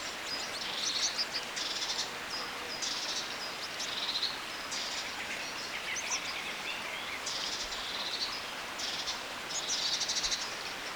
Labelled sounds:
African Blue Tit (Cyanistes teneriffae)